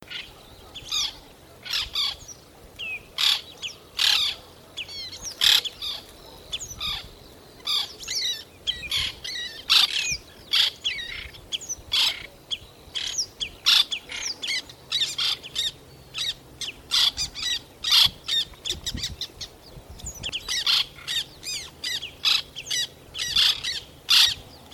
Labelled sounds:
White-winged Tern (Chlidonias leucopterus)
- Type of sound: call
- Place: Wizna meadows at Narew river, Poland
- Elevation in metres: 60
- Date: 2009-06-16